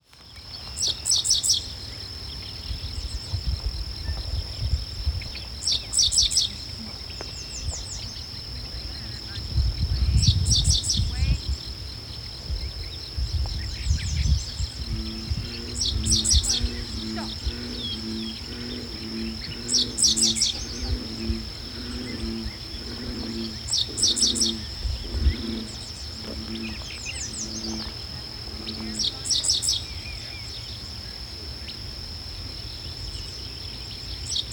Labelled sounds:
Dickcissel (Spiza americana)
- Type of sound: song
- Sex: male
- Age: adult
- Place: Quivera NWR - Kid's Fishing Pond, Stafford Cty, Kansas, United States
- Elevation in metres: 550
- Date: 2022-06-19 6:44
- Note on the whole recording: Singing male 2